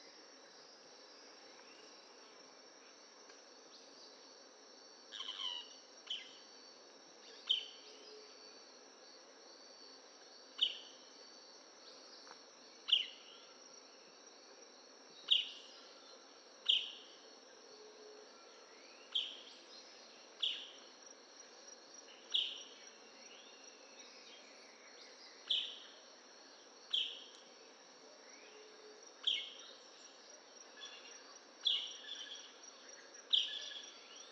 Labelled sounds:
Boat-billed Flycatcher (Megarynchus pitangua)
- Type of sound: dawn song